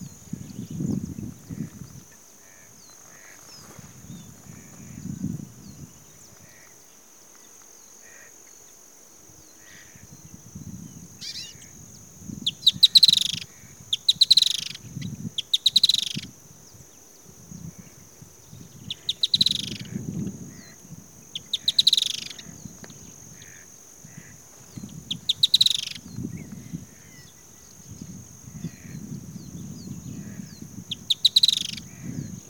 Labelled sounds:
Firewood-gatherer (Anumbius annumbi)
- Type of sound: song